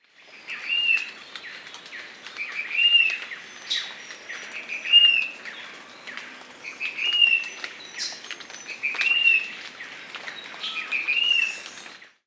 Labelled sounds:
Mountain Mouse-warbler (Origma robusta)
- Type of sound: song
- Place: near Kumul Lodge, Enga province, Papua New Guinea
- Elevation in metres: 2400
- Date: 2012-07-24 08:30